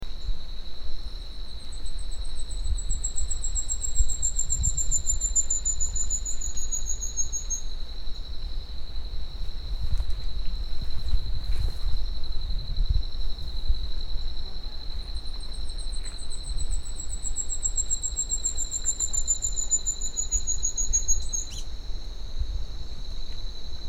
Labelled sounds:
Indigo Flowerpiercer (Diglossa indigotica)
- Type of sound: song
- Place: Near El Cairo, Choco, Colombia
- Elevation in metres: 1500
- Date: 2008-02-15 13:30
- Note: What an absolute stunner! Very vocal, but most of the rec. screwed by a Banaquit in the same bush, loudly vocalising! Not uncommon here, apparently in contrast to Ecuador